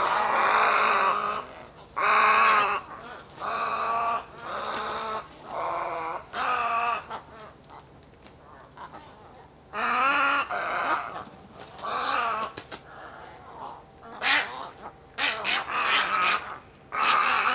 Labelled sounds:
Little Egret (Egretta garzetta)
- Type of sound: call